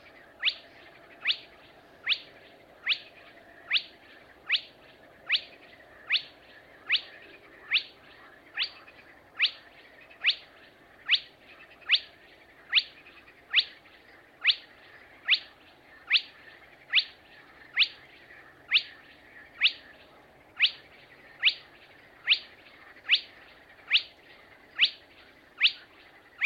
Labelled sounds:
Spotted Crake (Porzana porzana)